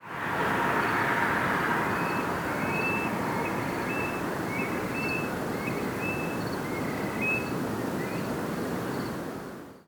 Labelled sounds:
Eurasian Stone-curlew (Burhinus oedicnemus)
- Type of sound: call, nocturnal flight call
- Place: Quinta Palmeiras (near Luz (Luz de Tavira)), Tavira, Faro, Portugal
- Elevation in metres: 20
- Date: 2023-04-07 01:34